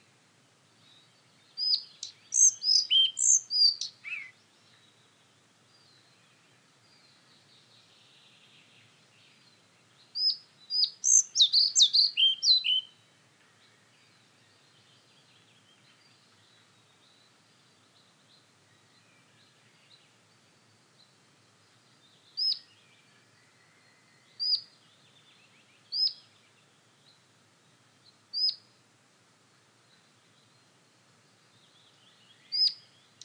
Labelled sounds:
Collared Flycatcher (Ficedula albicollis)
- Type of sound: song